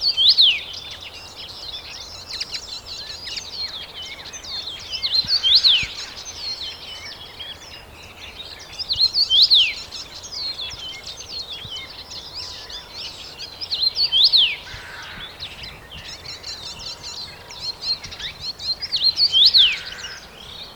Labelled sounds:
Common Rosefinch (Carpodacus erythrinus)
- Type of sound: song